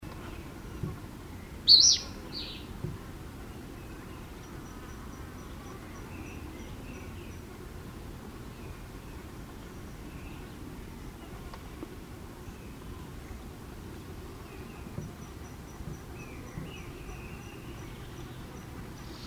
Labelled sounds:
Greenish Elaenia (Myiopagis viridicata)
- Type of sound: call
- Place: Itacarambi, MG, Brazil
- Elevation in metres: 480
- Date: 1999-12-22 10:00
- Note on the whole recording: Fazenda N. S. Aparecida - dry forest - natural calls of two birds, in small tree beside trail, one close and one further off